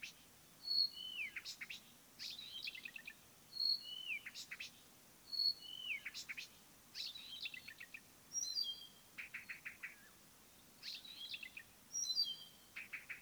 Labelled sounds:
Blyth's Reed Warbler (Acrocephalus dumetorum)
- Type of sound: song